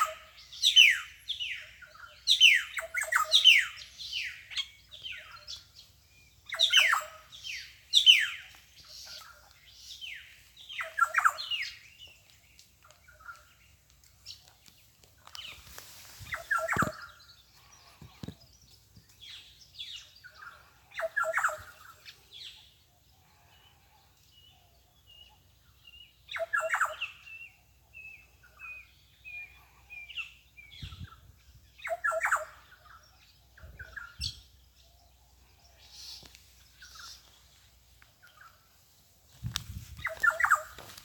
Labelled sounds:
Green Oriole (Oriolus flavocinctus)
- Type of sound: song